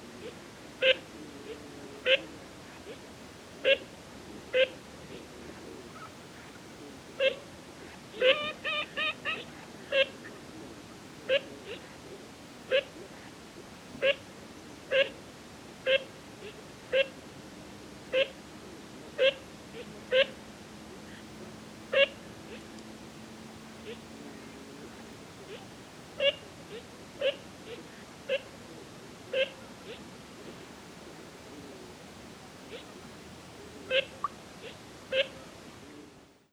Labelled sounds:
Eurasian Teal (Anas crecca)